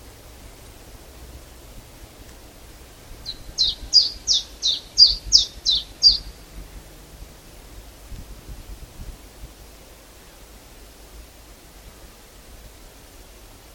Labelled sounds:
Common Chiffchaff (Phylloscopus collybita)
- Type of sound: song